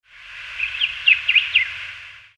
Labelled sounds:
Golden-billed Saltator (Saltator aurantiirostris)
- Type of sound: song
- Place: Los Toldos, rio Huaico Grande, Santa Victoria, Argentina
- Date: 1991-11-01